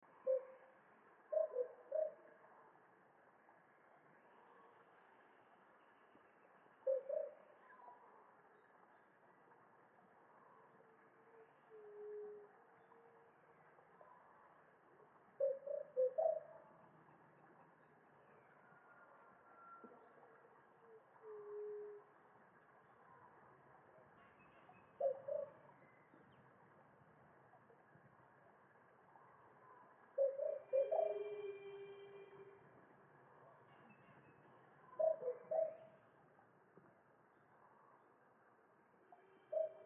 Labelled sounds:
Russet-crowned Motmot (Momotus mexicanus)
- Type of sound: call
- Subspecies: mexicanus
- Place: Copala, Concordia, Sinaloa, Mexico
- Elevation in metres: 500
- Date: 2019-04-20 07:57